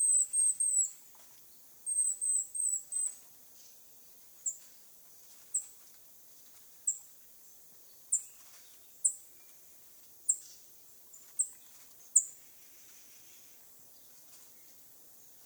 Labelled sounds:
Tufted Titmouse (Baeolophus bicolor)
- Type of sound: call